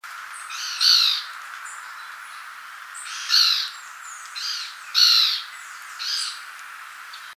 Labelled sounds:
Dusky Antbird (Cercomacroides tyrannina)
- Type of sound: call
- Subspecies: tyrannina
- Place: Parque Metropolitano, Panama
- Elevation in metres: 100
- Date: 2010-04-10